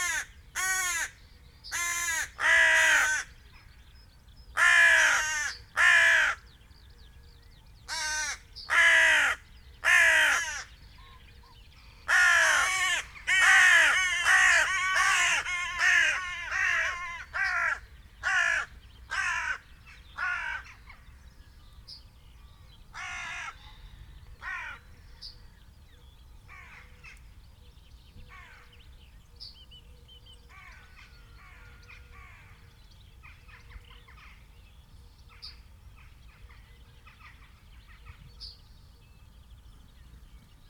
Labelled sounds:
Carrion Crow (Corvus corone)